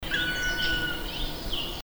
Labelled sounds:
Black Woodpecker (Dryocopus martius)
- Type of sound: call
- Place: Brandenburg (near Zehdenick), Brandenburg, Germany
- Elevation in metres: 60
- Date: 2017-05-15 17:00
- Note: No modifcation on the recording